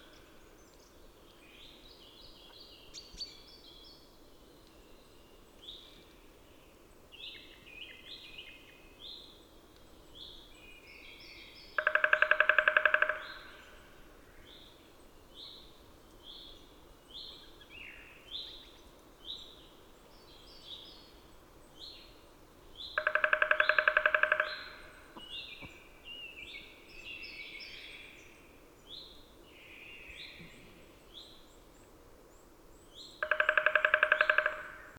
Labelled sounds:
Eurasian Three-toed Woodpecker (Picoides tridactylus)
- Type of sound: drumming